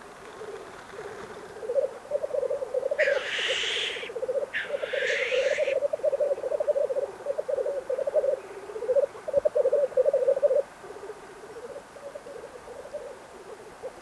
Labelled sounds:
Black Grouse (Lyrurus tetrix)